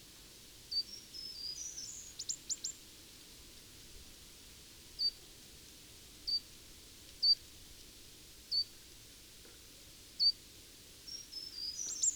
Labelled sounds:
Short-toed Treecreeper (Certhia brachydactyla)